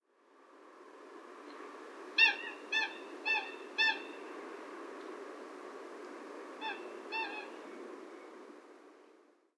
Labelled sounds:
Eurasian Coot (Fulica atra)
- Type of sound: nocturnal flight call
- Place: Bielefeld, North Rhine-Westphalia, Germany
- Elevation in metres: 110
- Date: 2021-03-19 02:15
- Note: From NogMig recording